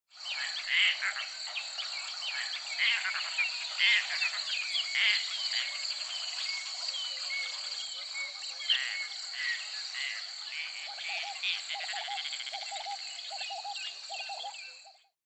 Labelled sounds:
Blue-bellied Roller (Coracias cyanogaster)
- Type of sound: call
- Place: Marakissa, Kombo Central, West Coast Region, Gambia
- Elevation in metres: 20
- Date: 2018-06-28 07:00